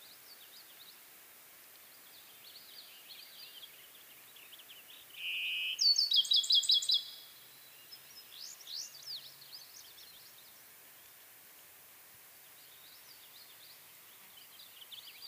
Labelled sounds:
Bachman's Sparrow (Peucaea aestivalis)
- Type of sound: song